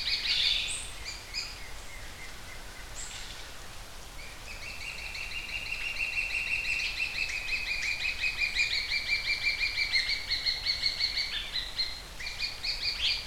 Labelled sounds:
Planalto Woodcreeper (Dendrocolaptes platyrostris)